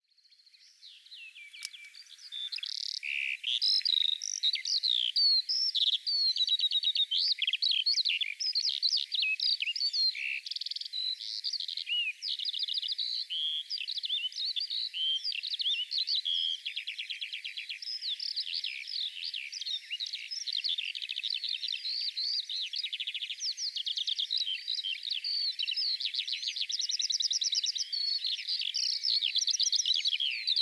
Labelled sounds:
Eurasian Skylark (Alauda arvensis)
- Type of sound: song
- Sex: male
- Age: adult
- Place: Region Hannover (near Landringhausen), Niedersachsen, Germany
- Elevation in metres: 50
- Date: 2019-06-09 20:07